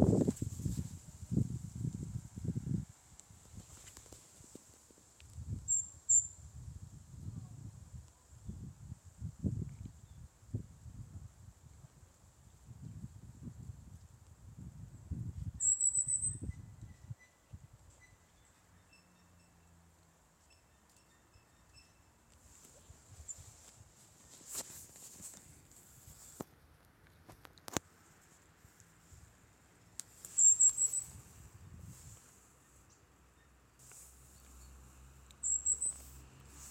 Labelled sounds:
Common Firecrest (Regulus ignicapilla)
- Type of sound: call